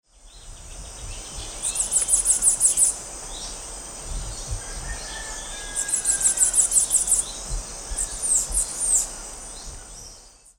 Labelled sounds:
Bananaquit (Coereba flaveola)
- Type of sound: song
- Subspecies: intermedia
- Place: Esmeraldas: Playa de Oro, village and vicinity, Río Santiago, Ecuador
- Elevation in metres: 60
- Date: 1997-02-18